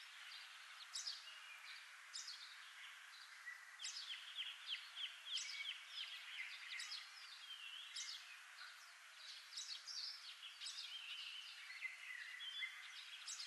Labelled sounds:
Eurasian Tree Sparrow (Passer montanus)